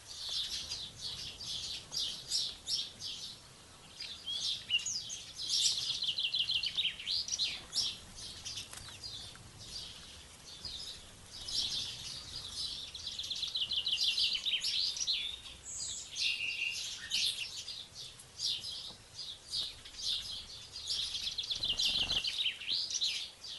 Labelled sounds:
House Sparrow (Passer domesticus)